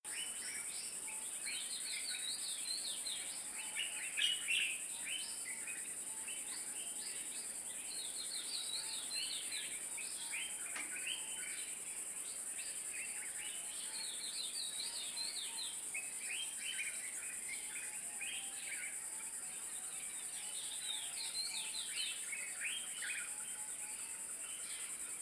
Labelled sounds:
Northern Yellow White-eye (Zosterops senegalensis)
- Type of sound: song
- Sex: male
- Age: adult
- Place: Mbam et Djerem National Park, WCS headquarters, Cameroon
- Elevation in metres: 850
- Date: 2019-03-13 06:00
- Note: Same male as XC530264, but some minutes later